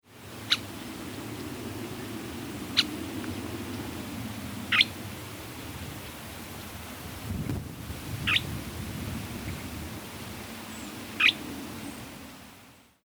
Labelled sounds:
California Thrasher (Toxostoma redivivum)
- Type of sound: call
- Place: Moraga, California, United States
- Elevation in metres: 170
- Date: 2013-09-02 11:30